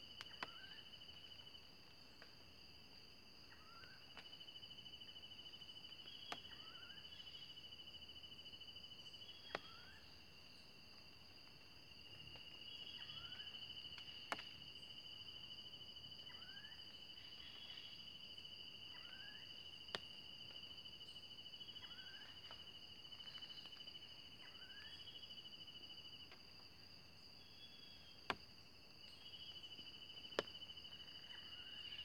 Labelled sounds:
Ruddy Foliage-gleaner (Clibanornis rubiginosus)
- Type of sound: call